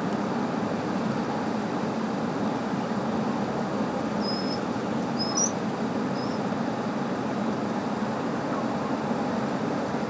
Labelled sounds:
Common Sandpiper (Actitis hypoleucos)
- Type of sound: call